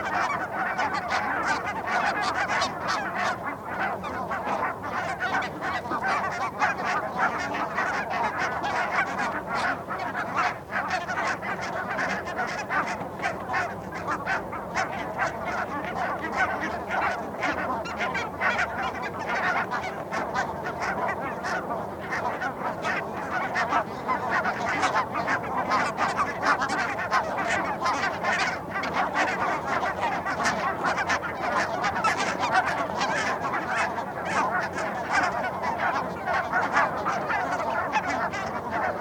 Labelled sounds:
Barnacle Goose (Branta leucopsis)